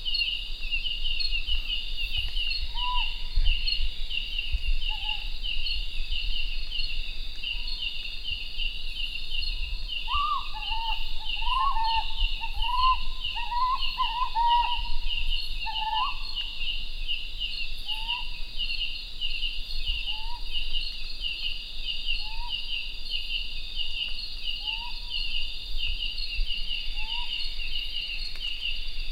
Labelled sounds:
Rinjani Scops Owl (Otus jolandae)
- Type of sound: song